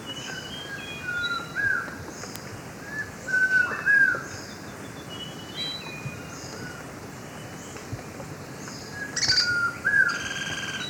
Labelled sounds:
Chestnut-crowned Antpitta (Grallaria ruficapilla)
- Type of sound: song